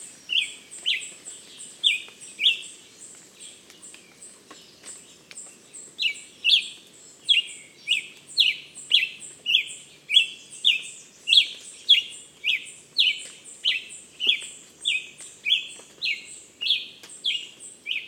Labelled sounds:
Black-whiskered Vireo (Vireo altiloquus)
- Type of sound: song